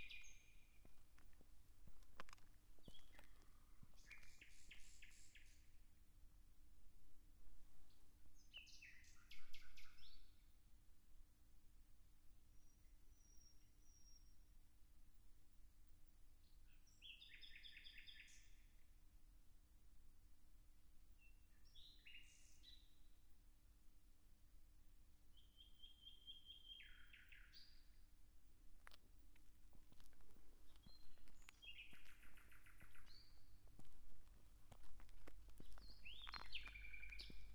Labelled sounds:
Common Nightingale (Luscinia megarhynchos)
- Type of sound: song